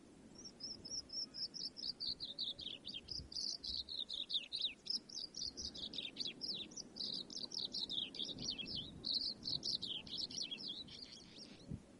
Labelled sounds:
Sidamo Lark (Heteromirafra sidamoensis)
- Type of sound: Song
- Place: Liben Plain, Ethiopia
- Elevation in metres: 1600
- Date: 2007-06-10 07:00